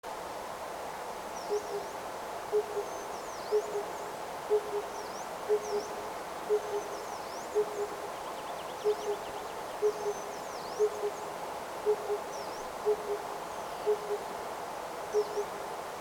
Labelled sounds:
Oriental Cuckoo (Cuculus optatus)
- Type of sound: song
- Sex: male
- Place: Momskiy Natsional'nyy Ulus, Sakha Republic, Russian Federation
- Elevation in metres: 420
- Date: 2021-06-18 09:30